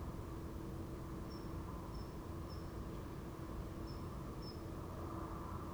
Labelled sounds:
Eurasian Coot (Fulica atra)
- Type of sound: nocturnal flight call
- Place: Lutten, Hardenberg, Overijssel, Netherlands
- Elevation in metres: 10
- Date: 2023-02-20 23:00